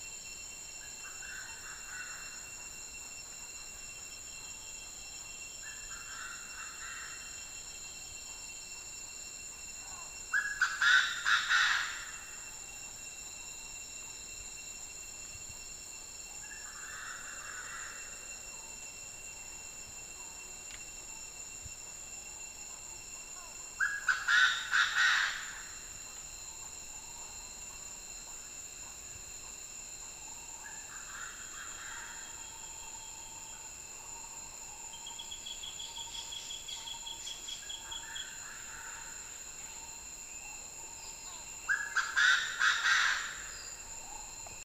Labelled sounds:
Chinese Francolin (Francolinus pintadeanus)
- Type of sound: song